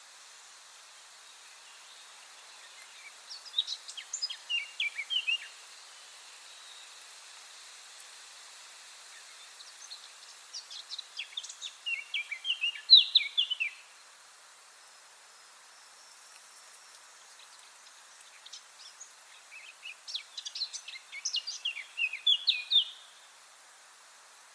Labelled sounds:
Eurasian Blackcap (Sylvia atricapilla)
- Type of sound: song